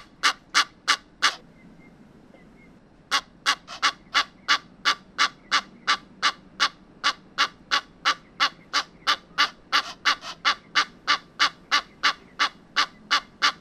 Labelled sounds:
Egyptian Goose (Alopochen aegyptiaca)
- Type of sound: call